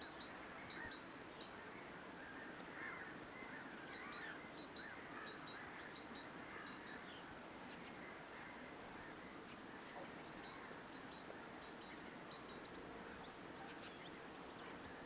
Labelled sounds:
Short-toed Treecreeper (Certhia brachydactyla)
- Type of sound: song
- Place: Spytkowice, pow.wadowicki, woj.małopolskie, Poland
- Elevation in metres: 220
- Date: 2022-03-22 08:30